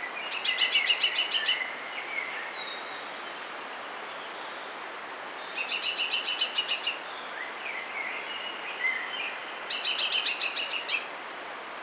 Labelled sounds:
Common Chaffinch (Fringilla coelebs)